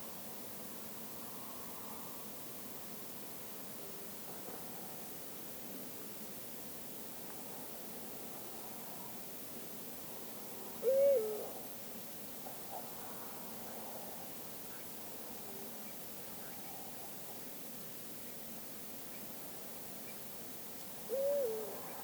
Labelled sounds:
Eurasian Eagle-Owl (Bubo bubo)
- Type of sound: song